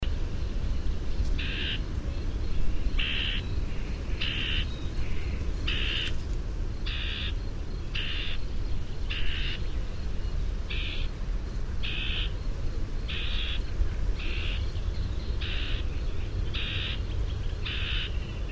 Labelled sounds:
Common Whitethroat (Curruca communis)
- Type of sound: alarm call
- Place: Versailleux, Ain, Auvergne-Rhône-Alpes, France
- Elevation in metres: 280
- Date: 2019-05-26 09:00